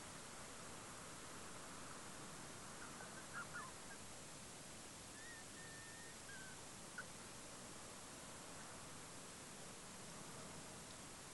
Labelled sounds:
Eurasian Whimbrel (Numenius phaeopus)
- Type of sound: chatter